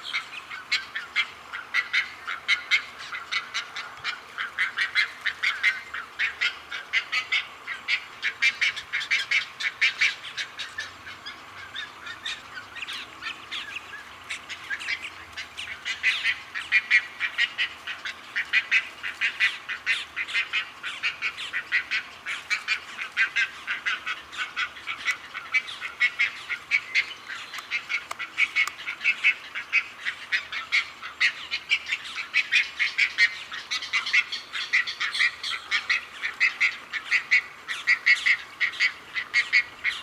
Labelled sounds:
Great Egret (Ardea alba)
- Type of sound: begging call